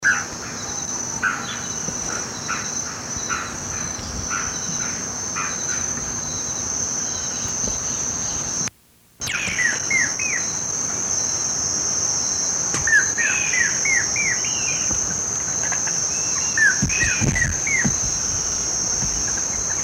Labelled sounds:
Riparian Antbird (Cercomacroides fuscicauda)
- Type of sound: call, duet
- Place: Napo: Tena, Ecuador
- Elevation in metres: 500
- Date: 1996-09-09